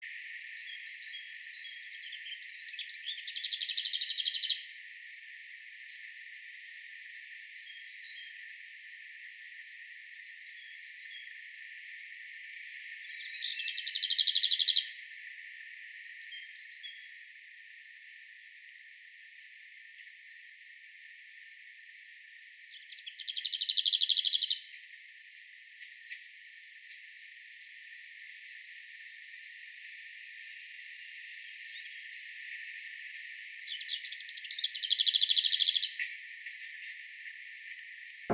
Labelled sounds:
Lesser Whitethroat (Curruca curruca)
- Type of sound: song
- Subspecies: curruca
- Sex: male
- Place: Cheboksary, gorod Cheboksary, Республика Чувашская - Чувашия, Russian Federation
- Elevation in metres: 190
- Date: 2014-06-09 10:30